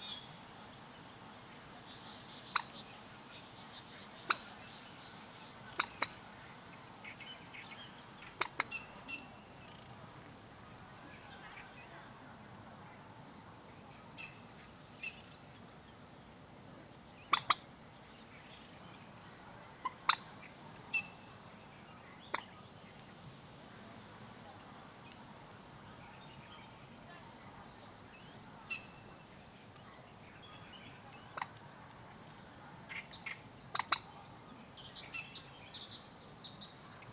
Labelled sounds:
Common Moorhen (Gallinula chloropus)
- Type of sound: call